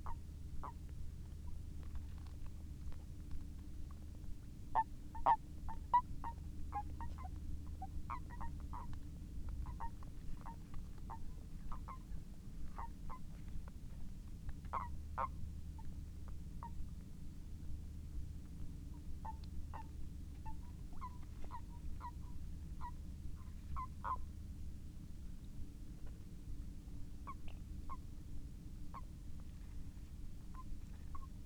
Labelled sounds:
Common Toad (Bufo bufo)
- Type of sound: advertisement call